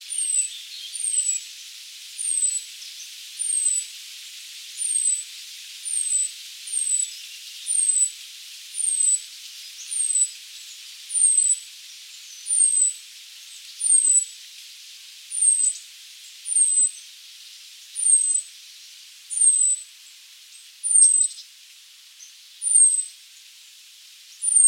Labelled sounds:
European Robin (Erithacus rubecula)
- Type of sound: call
- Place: Frankfurt am Main, Darmstadt, Hessen, Germany
- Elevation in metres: 100
- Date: 2015-07-05 09:30